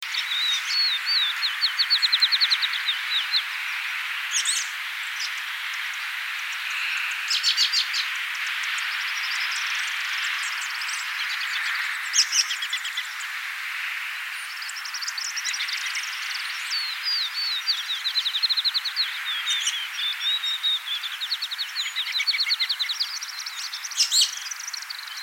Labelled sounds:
Field Sparrow (Spizella pusilla)
- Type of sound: song
- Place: Valley Forge National Historical Park, Montgomery County, Pennsylvania, United States
- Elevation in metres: 60
- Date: 2019-03-17 18:53